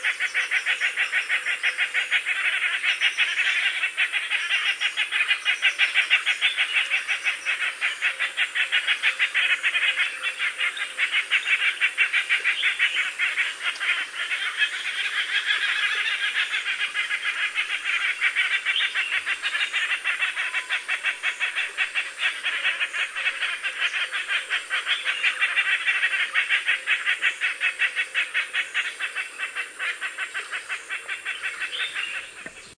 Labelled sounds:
Swamp Palm Bulbul (Thescelocichla leucopleura)
- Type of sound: communal calling